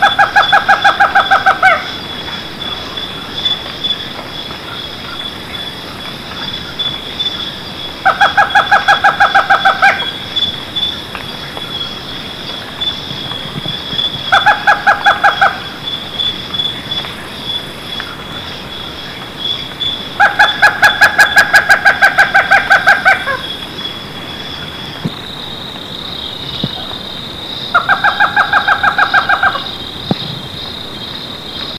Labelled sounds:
Flores Scops Owl (Otus alfredi)
- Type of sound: call